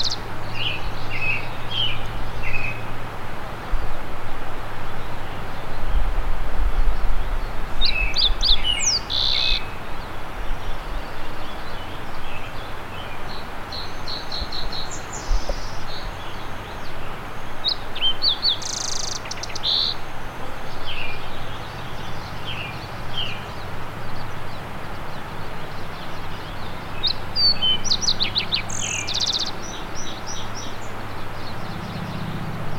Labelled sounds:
Green-tailed Towhee (Pipilo chlorurus)
- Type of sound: song